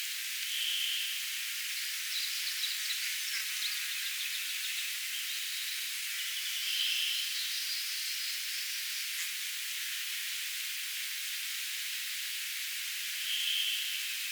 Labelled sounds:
Brambling (Fringilla montifringilla)
- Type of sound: call
- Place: Baikal Ringing Station, Tankhoy, Irkutsk, Russian Federation
- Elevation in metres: 440
- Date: 2018-06-08 10:57